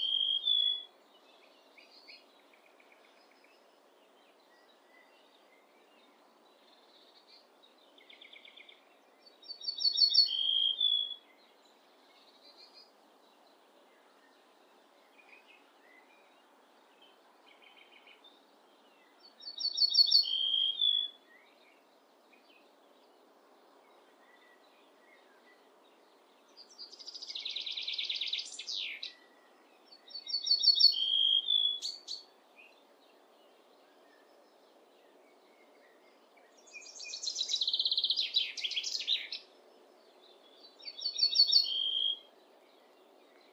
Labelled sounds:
Ortolan Bunting (Emberiza hortulana)
- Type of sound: song